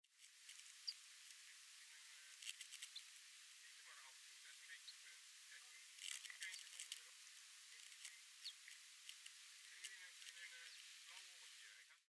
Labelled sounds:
Ortolan Bunting (Emberiza hortulana)
- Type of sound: flight call
- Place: Telpost Vogelwacht Uden (near Schaijk), Landerd, Noord-Brabant, Netherlands
- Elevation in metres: 20
- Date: 2022-08-27 09:52